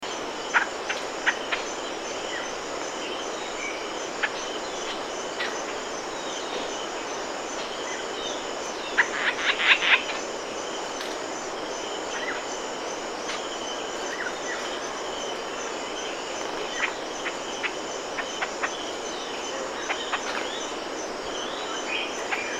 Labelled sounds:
Grey-olive Greenbul (Phyllastrephus cerviniventris)
- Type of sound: call, song
- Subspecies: schoutedeni
- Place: Dzalamyama - s of lodge nr dambo, Central Region, Malawi
- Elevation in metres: 1200
- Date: 2015-12-14 09:00